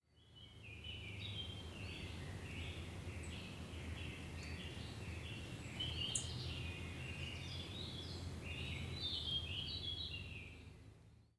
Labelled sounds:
Song Thrush (Turdus philomelos)
- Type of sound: flight call
- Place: Naturpark Stromberg-Heuchelberg, Baden-Württemberg, Germany
- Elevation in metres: 400
- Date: 2020-05-30 17:18
- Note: Unattended recording from frequently used forest track in mixed forest. Equipment: Sony PCM-D100. Not exact location. Extract of XC686400